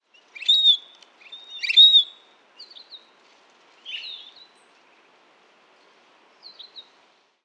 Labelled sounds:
Pine Grosbeak (Pinicola enucleator)
- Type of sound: call
- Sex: female, male
- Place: Tavasten, Umeå Municipality, Västerbottens län, Sweden
- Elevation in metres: 10
- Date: 2021-10-28 10:00